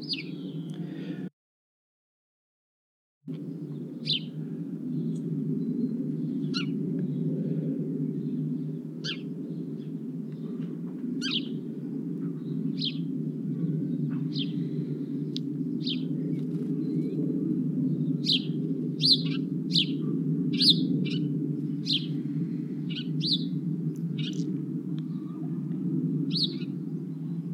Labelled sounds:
House Sparrow (Passer domesticus)